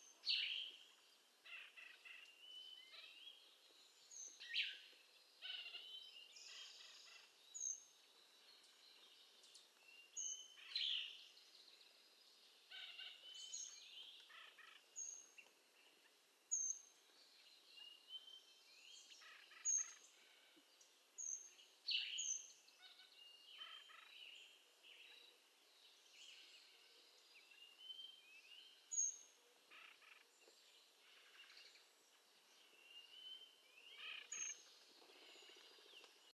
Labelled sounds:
White-breasted Nuthatch (Sitta carolinensis)